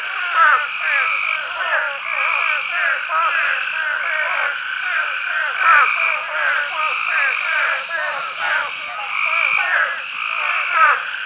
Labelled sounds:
Hurter's Spadefoot (Scaphiopus hurterii)
- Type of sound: advertisement call
- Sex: male
- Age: adult
- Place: Floresville, Wilson County, Texas, United States
- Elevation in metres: 140
- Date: 2013-04-28 22:13